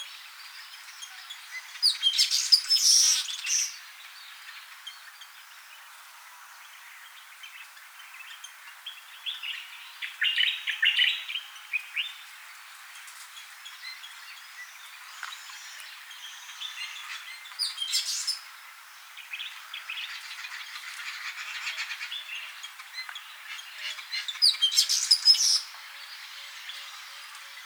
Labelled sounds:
Village Weaver (Ploceus cucullatus)
- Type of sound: song
- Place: Coagri, Quinhámel, Biombo, Guinea-Bissau
- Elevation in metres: 10
- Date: 2019-03-13 07:30